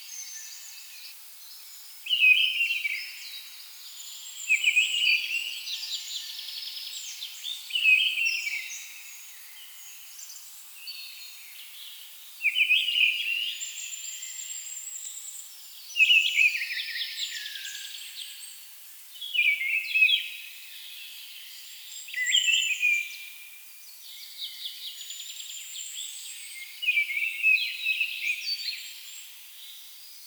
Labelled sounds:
Mistle Thrush (Turdus viscivorus)
- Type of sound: song